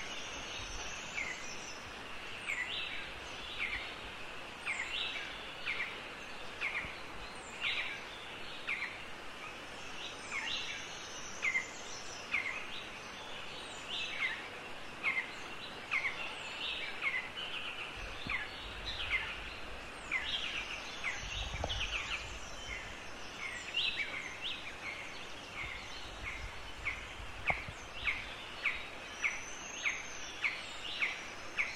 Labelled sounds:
Rufous-vented Tapaculo (Scytalopus femoralis)
- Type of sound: song